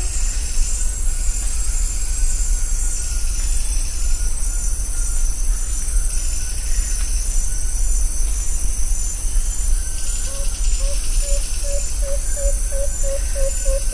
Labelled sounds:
Striated Antthrush (Chamaeza nobilis)
- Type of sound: song